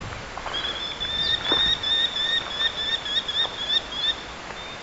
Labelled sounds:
Bat Falcon (Falco rufigularis)
- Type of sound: call
- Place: Bachaquero, Venezuela
- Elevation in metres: 15
- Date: 2011-03-14